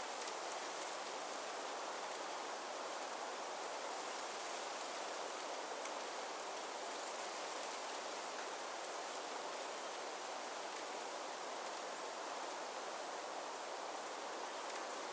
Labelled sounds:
Thick-billed Miner (Geositta crassirostris)
- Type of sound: song